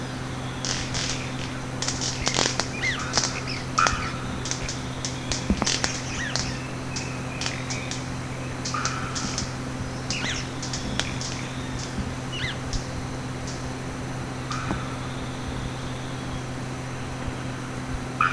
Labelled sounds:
White-bearded Manakin (Manacus manacus)
- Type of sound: lekking
- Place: Asa Wright Nature Center, Trinidad & Tobago
- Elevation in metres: 500
- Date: 1989-07-17